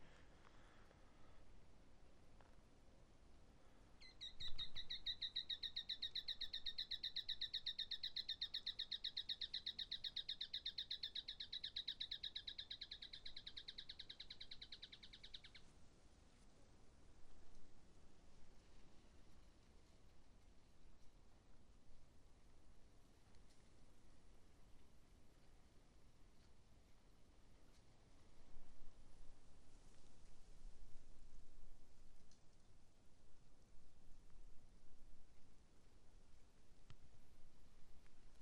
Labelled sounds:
Diademed Tapaculo (Scytalopus schulenbergi)
- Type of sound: song